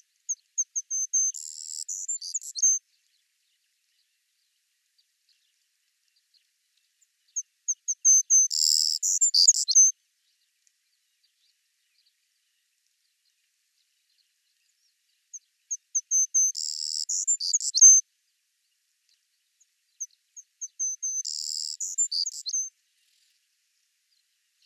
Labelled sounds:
Savannah Sparrow (Passerculus sandwichensis)
- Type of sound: song